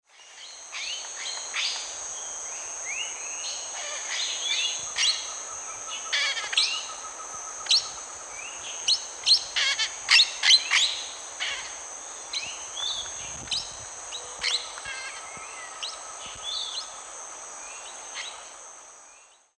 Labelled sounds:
Blue-headed Parrot (Pionus menstruus)
- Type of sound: flight call
- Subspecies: rubrigularis
- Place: Esmeraldas: Playa de Oro, foothill zone ca. 7 km E of village, Río Santiago, Ecuador
- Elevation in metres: 60
- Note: Moore et al. 2013: Bird Sounds of Ecuador DVD Family group including a juvenile